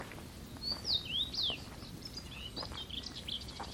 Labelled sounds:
Common Rosefinch (Carpodacus erythrinus)
- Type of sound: song
- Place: Altmarkkreis Salzwedel (near Klötze), Sachsen-Anhalt, Germany
- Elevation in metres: 60
- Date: 2021-06-05 09:25
- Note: Tascam DR-05X – recording not modified. Habitat: "Drömling" (meadows & shrubs)